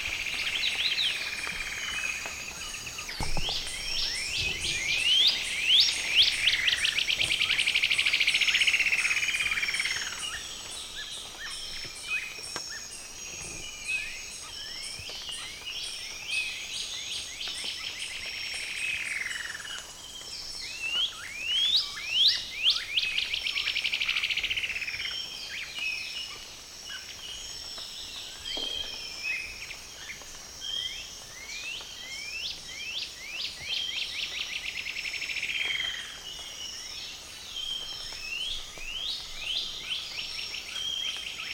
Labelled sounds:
Cinereous Antshrike (Thamnomanes caesius)